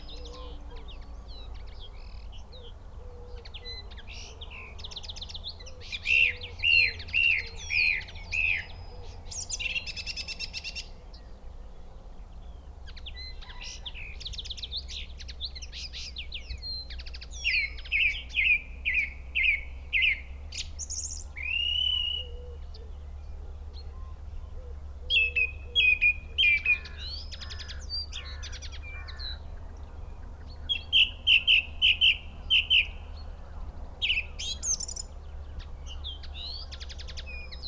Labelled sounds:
Song Thrush (Turdus philomelos)
- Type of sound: song